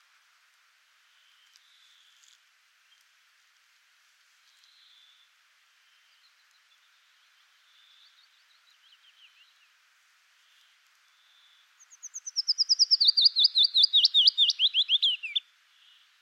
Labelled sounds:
Willow Warbler (Phylloscopus trochilus)
- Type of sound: song